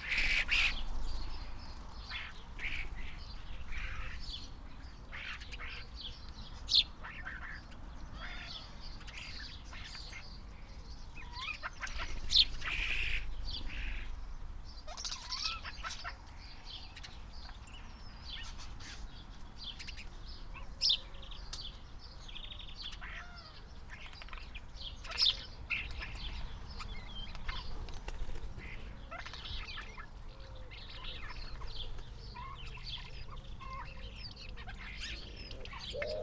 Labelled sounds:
Common Starling (Sturnus vulgaris)